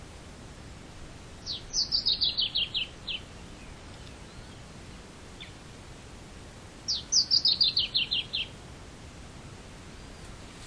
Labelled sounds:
Southern Yellowthroat (Geothlypis velata)
- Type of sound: song
- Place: Estrada do Balneário, PARNA Lagoa do Peixe, Mostardas, Rio Grande do Sul, Brazil
- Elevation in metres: 0
- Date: 2013-10-28 09:00
- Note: In transition between sawgrass marsh and wet restinga forest